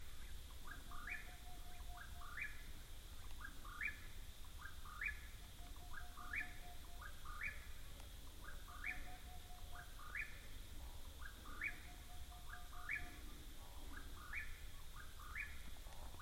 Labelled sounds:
Mexican Whip-poor-will (Antrostomus arizonae)
- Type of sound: song
- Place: San Isidro, Nuevo Leon, Mexico
- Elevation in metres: 1709
- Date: 2010-04-26 20:00
- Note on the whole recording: much faster song rate, perhaps in response to many other individuals singing distantly